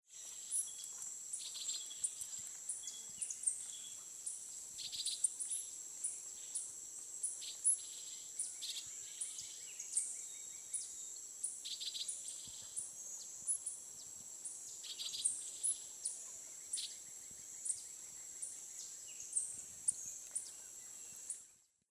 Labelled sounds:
Shining Honeycreeper (Cyanerpes lucidus)
- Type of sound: call
- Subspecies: isthmicus
- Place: La Selva, Sarapiqui, Heredia, Costa Rica
- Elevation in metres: 35
- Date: 2010-02-14 16:18